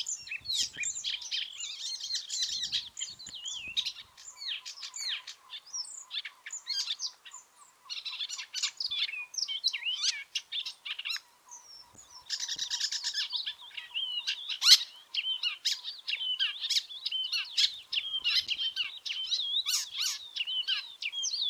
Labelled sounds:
Icterine Warbler (Hippolais icterina)
- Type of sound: song
- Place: Arrondissement d'Arles (near Arles), Bouches-du-Rhone, Provence-Alpes-Côte d'Azur, France
- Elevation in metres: 0
- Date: 2023-05-20 11:00